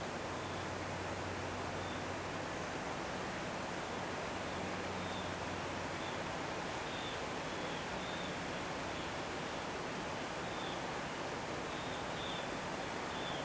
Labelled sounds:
Dunlin (Calidris alpina)
- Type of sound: nocturnal flight call
- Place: Dunkerque, Nord, Hauts-de-France, France
- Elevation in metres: 10
- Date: 2022-10-11 00:55